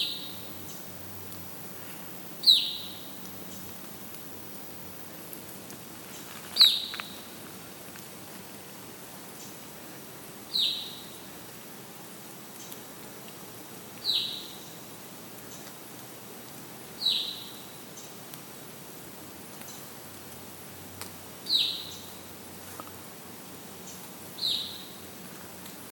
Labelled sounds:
Evening Grosbeak (Hesperiphona vespertina)
- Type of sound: call